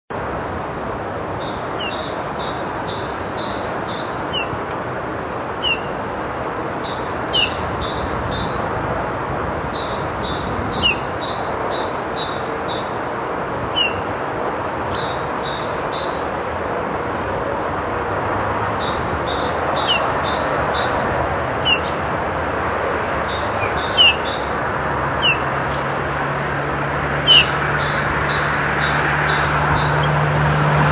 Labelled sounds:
Eurasian Bullfinch (Pyrrhula pyrrhula)
- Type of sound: call
- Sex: male
- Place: Fairyhill, Denmark
- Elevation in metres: 37
- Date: 2005-01-20
- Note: Normal sounding Danish bird